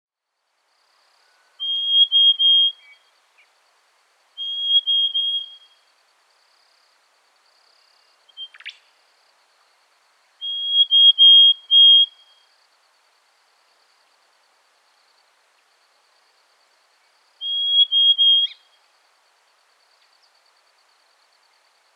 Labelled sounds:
Pied Honeyeater (Certhionyx variegatus)
- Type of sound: song
- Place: Stud Creek, Sturt National Park, New South Wales, Australia
- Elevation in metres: 120
- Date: 2020-08-28 17:00